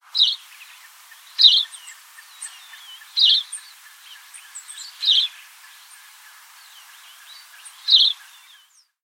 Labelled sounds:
Cape White-eye (Zosterops virens)
- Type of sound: call
- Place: Port Alfred, Western District, Eastern Cape, South Africa
- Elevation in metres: 0
- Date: 2017-05-17 08:17